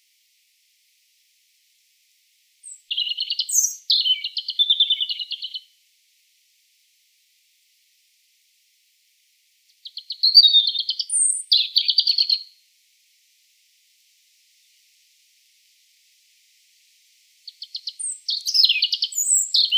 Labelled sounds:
European Robin (Erithacus rubecula)
- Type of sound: song